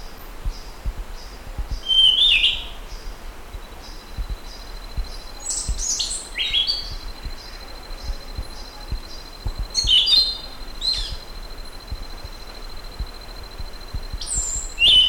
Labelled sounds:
Pale-eyed Thrush (Turdus leucops)